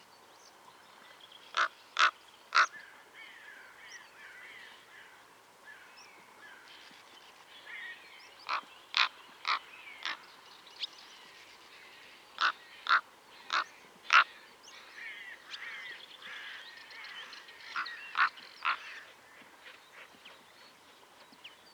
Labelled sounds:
Northern Raven (Corvus corax)
- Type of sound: call, flight call
- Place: Rogliano, Haute-Corse, Corse, France
- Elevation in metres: 0
- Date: 2019-04-06 07:00